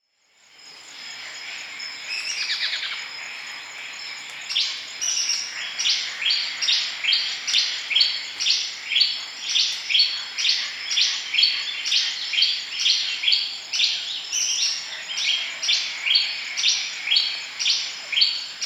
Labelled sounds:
Dusky Myzomela (Myzomela obscura)
- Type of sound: song
- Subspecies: harterti
- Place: Old Coen Track, Iron Range National Park, Queensland, Australia
- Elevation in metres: 40
- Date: 2018-08-26 05:30
- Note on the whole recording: Song at dawn. Australian Wood Frogs (Papurana daemeli) in background